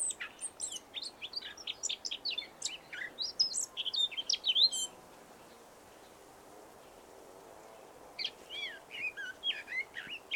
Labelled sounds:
Eurasian Blackcap (Sylvia atricapilla)
- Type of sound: song